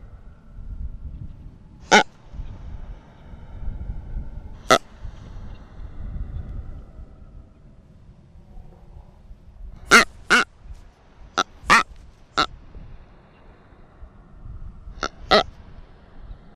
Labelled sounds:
Brown Booby (Sula leucogaster)
- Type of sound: call